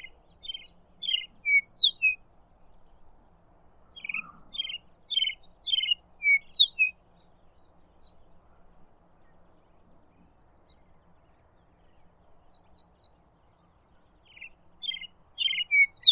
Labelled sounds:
Eastern Meadowlark (Sturnella magna)
- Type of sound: song